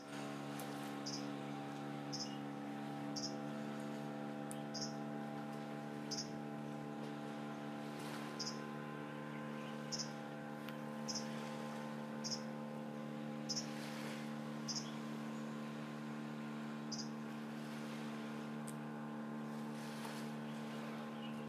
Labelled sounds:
Arctic Warbler (Phylloscopus borealis)
- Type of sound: call
- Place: Hong Kong, Islands District, New Territories, China
- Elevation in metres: 20
- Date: 2017-05-01 10:30
- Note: Arctic warbler complex, ID not certain. Bird seen well